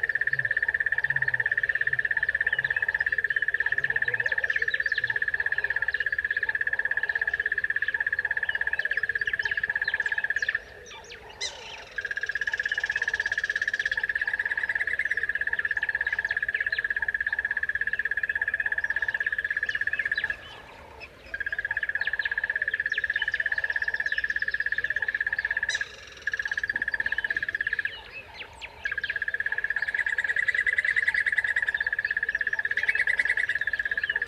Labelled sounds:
Crested Barbet (Trachyphonus vaillantii)
- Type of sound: song